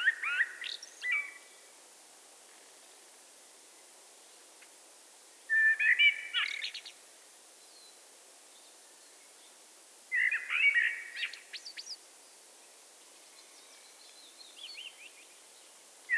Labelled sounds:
Common Blackbird (Turdus merula)
- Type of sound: song